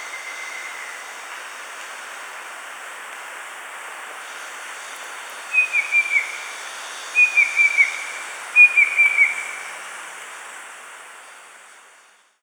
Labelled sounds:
Banded Bay Cuckoo (Cacomantis sonneratii)
- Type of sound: song